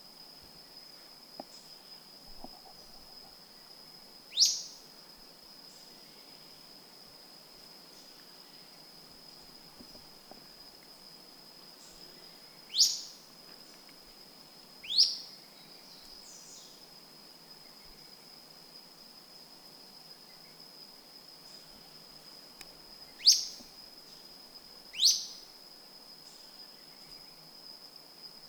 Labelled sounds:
Olivaceous Woodcreeper (Sittasomus griseicapillus)
- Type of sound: call